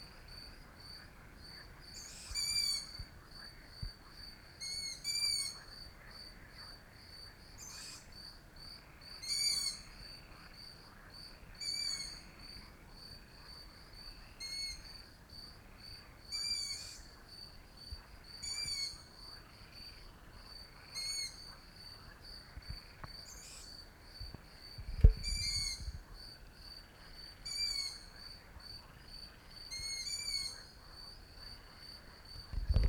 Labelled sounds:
Long-eared Owl (Asio otus)